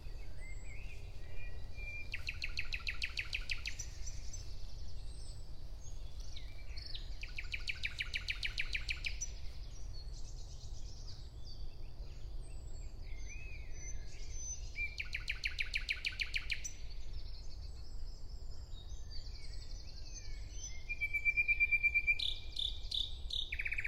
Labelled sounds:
Thrush Nightingale (Luscinia luscinia)
- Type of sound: song